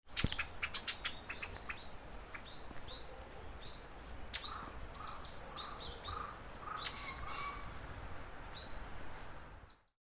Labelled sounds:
Pale Thrush (Turdus pallidus)
- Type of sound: call
- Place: Yakushima-chō, Kagoshima-ken, Japan
- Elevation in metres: 70
- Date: 2015-03-24 05:33
- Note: Probably alarm call